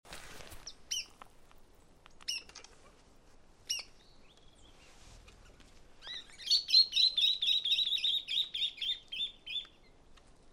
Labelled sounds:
Creamy-crested Spinetail (Cranioleuca albicapilla)
- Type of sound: song
- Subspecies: albicapilla
- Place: Maraynioc, Satipo Road, Junin, Peru
- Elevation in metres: 3700
- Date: 2016-08-02 10:30
- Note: Two birds, a presumed pair